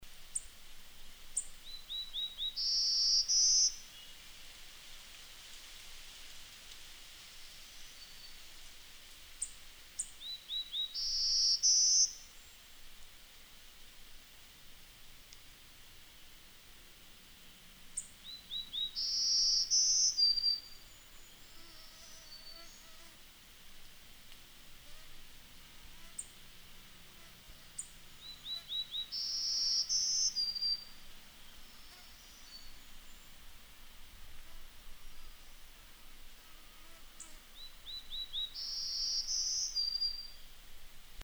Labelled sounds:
Black-throated Green Warbler (Setophaga virens)
- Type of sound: song
- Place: Seawall, ME, United States
- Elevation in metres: 0
- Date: 2014-07-08 15:00